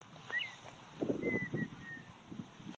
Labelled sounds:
Red-winged Tinamou (Rhynchotus rufescens)
- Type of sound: song
- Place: Botucatu, São Paulo, Brazil
- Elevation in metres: 850
- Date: 2017-09-07 09:00